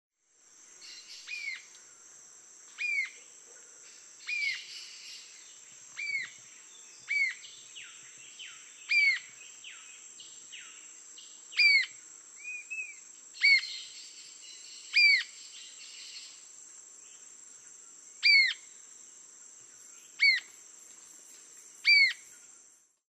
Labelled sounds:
Green-tailed Jacamar (Galbula galbula)
- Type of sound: call
- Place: Matraca trail, Inirida, Guainia, Colombia
- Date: 2021-11-20 17:00